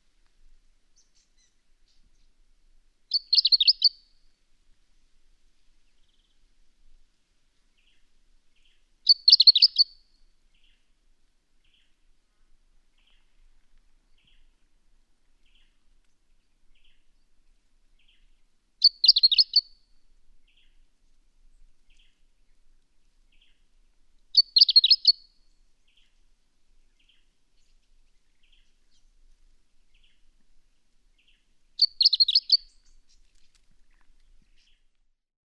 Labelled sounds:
Pink Robin (Petroica rodinogaster)
- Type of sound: song